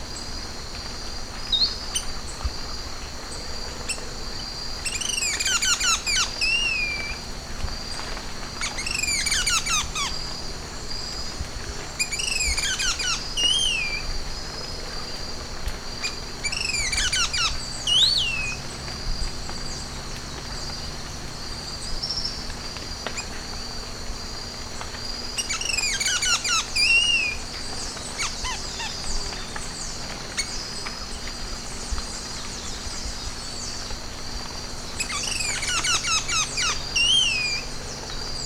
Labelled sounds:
Pink-throated Becard (Pachyramphus minor)